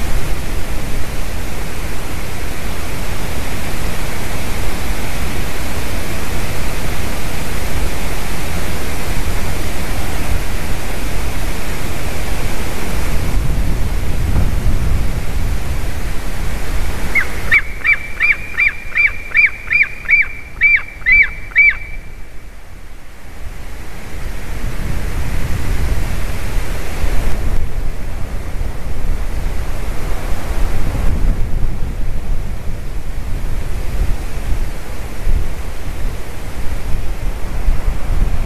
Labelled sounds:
White-tailed Eagle (Haliaeetus albicilla)